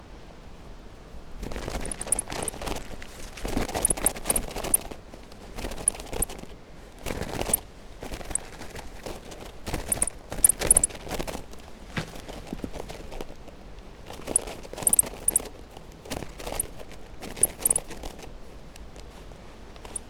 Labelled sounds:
Orange-browed Hemispingus (Kleinothraupis calophrys)
- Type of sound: song
- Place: Muñamachay, La Paz, BO, Bolivia
- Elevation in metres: 3461
- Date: 2006-03-10 08:09
- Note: Habitat: Cloudforest. Weather: Cold, overcast. Perch height: bird bagm. Id-ed by: Mist-netted. Sex of main vocalizer: M. Number vocalizing: 1